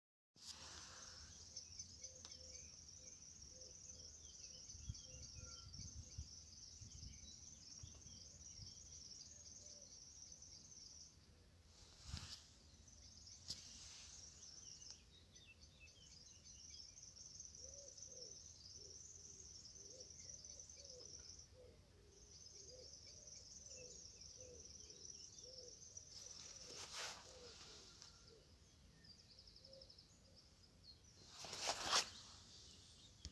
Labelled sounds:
Common Grasshopper Warbler (Locustella naevia)
- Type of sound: song
- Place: Fléron, Liège, Wallonie, Belgium
- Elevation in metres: 200
- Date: 2021-04-25 08:00